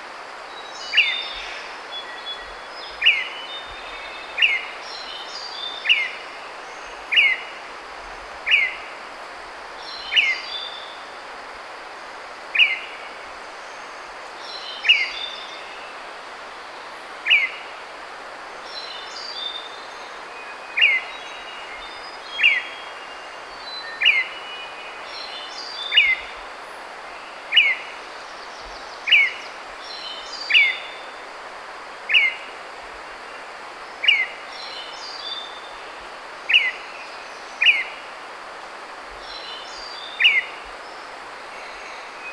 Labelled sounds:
Grey-breasted Wood Wren (Henicorhina leucophrys)